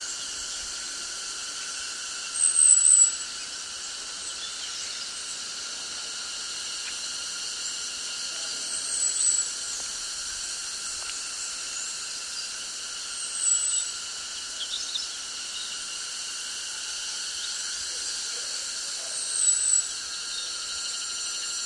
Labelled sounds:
Snowy-browed Flycatcher (Ficedula hyperythra)
- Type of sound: song
- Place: Lore Lindu National Park, Sulawesi, Indonesia
- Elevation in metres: 1900
- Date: 2013-09-29 15:00
- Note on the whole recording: unseen bird in thick forest